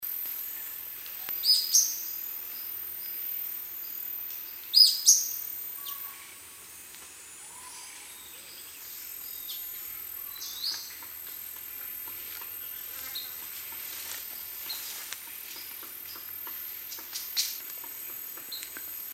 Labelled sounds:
Yellow-olive Flatbill (Tolmomyias sulphurescens)
- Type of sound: call, song
- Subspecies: mixtus
- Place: Serra dos Carajás. Rio Parauapebas, Brazil
- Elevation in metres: 160
- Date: 2002-01-31 11:54
- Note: várzea / transitional forest - same bird as recorded in XC96443